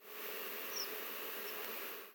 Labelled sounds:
European Pied Flycatcher (Ficedula hypoleuca)
- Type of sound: nocturnal flight call
- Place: Bardanac (near Pessac), Gironde, Nouvelle-Aquitaine, France
- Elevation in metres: 30
- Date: 2021-08-13 04:00